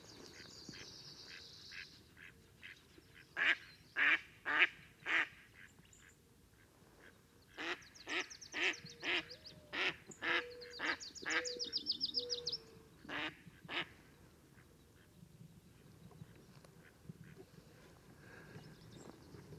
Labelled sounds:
Mexican Duck (Anas diazi)
- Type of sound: call